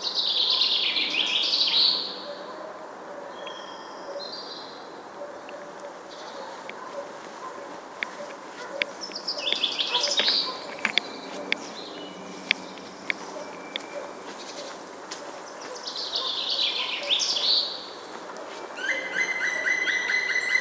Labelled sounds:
Black Woodpecker (Dryocopus martius)
- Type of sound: Advertising-call